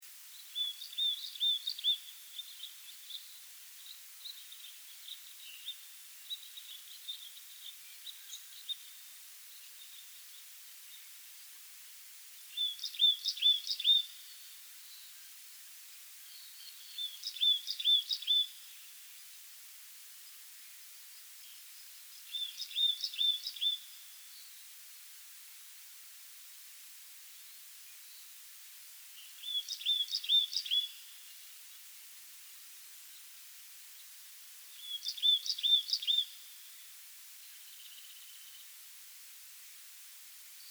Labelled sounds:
Mexican Chickadee (Poecile sclateri)
- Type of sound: song
- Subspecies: eidos
- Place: Presa Peñitas, near Madera, Chihuahua, Mexico
- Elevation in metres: 2100
- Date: 2021-08-10 06:38
- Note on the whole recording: interval shortened at 0:12; singing from an interior perch 4 m up in a juniper; a rather clear, titmouse-like song; interval shortened again at 0:46 (better), singing while preening